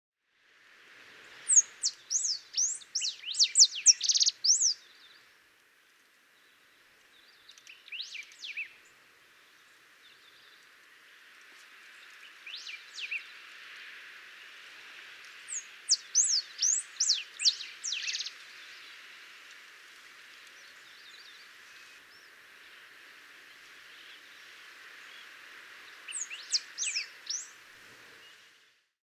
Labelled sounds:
Ringed Warbling Finch (Microspingus torquatus)
- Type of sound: song
- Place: San Jose de las Salinas, Córdoba, Argentina
- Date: 2013-10-25 10:00